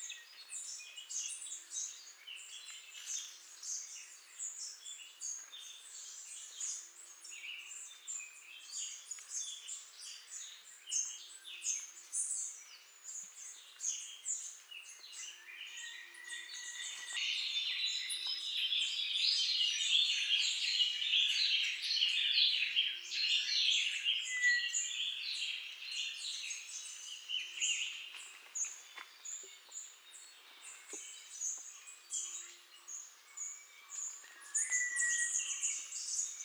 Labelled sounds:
Blue-crowned Chlorophonia (Chlorophonia occipitalis)
- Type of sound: call